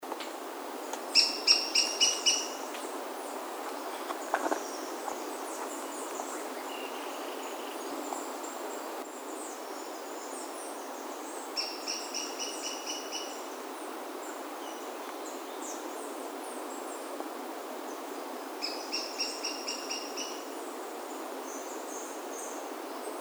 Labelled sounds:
Plumbeous-crowned Tyrannulet (Phyllomyias plumbeiceps)
- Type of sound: song
- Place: South of Cerro Huicsacunga, Amazonas dept., Peru
- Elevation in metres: 1930
- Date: 2008-07-26 07:45